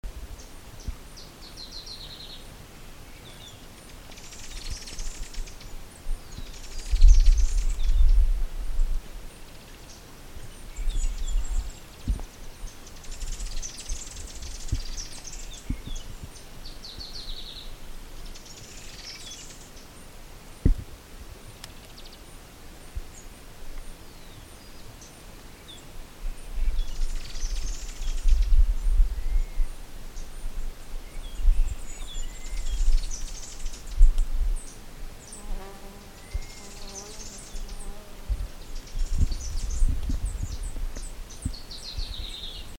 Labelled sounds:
Black-crested Warbler (Myiothlypis nigrocristata)
- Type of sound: song
- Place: Bosque de Cuyas, Ayabaca, Piura, Peru
- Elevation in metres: 2800
- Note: ID by Nick Athanas (also background sp). Originally as Line-cheeked Spinetail for reasons totally unclear